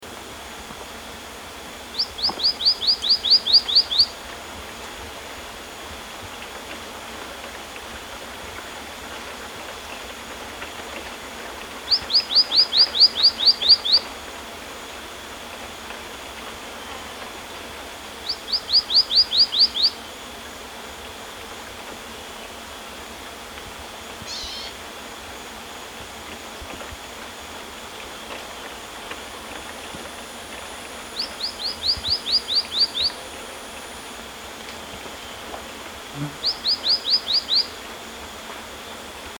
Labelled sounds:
Tropical Gnatcatcher (Polioptila plumbea)
- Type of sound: call
- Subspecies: innotata
- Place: Amajari, State of Roraima, Brazil
- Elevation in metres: 130
- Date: 2019-01-26 07:30